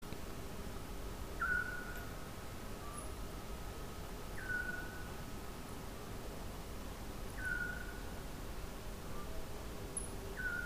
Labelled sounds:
Eurasian Scops Owl (Otus scops)
- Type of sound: song
- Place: Sierra de Segura (near Santiago de la Espada), Jaén, Andalucía, Spain
- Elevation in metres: 1300
- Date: 2020-05-27 01:30